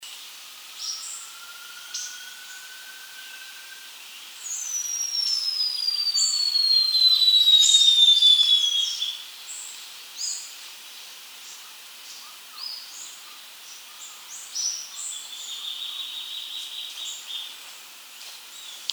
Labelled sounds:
Sharpbill (Oxyruncus cristatus)
- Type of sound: song
- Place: Serra dos Orgaos National Park. Teresopolis, Brazil
- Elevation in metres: 1500
- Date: 2002-09-12 07:01
- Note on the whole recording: Pedra do Sino trail. Montane forest. Natural song of bird high up in a 25-35m high emergent